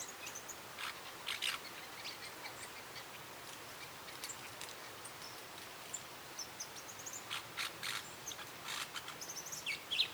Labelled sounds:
Lark Sparrow (Chondestes grammacus)
- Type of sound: song